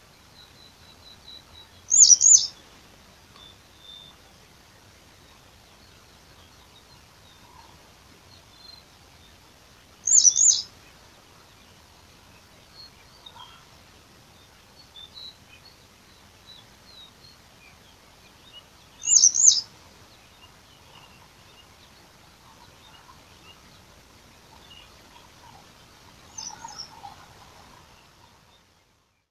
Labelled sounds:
Western Yellow Wagtail (Motacilla flava)
- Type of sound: song